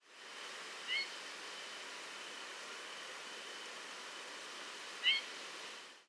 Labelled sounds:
Black-winged Stilt (Himantopus himantopus)
- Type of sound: nocturnal flight call
- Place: Bardanac (near Pessac), Gironde, Nouvelle-Aquitaine, France
- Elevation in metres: 30
- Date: 2022-08-26 00:00